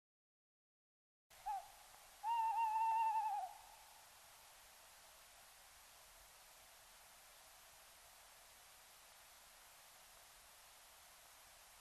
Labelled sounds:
Tawny Owl (Strix aluco)
- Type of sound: song